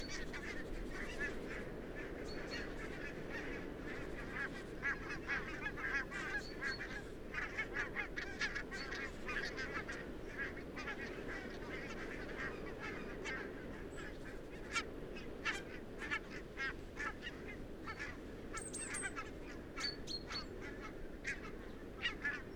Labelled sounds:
Barnacle Goose (Branta leucopsis)
- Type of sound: call, flight call
- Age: adult
- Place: Ruthwell, Dumfries and Galloway, Scotland, United Kingdom
- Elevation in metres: 10
- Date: 2022-02-03 09:21
- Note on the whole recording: Barnacle geese call ... dpa 4060s in parabolic to MixPre3 ... not edited ... background noise ... Avenue Tower